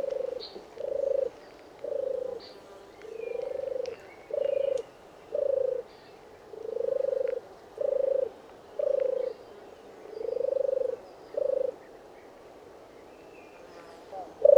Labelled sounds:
European Turtle Dove (Streptopelia turtur)
- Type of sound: song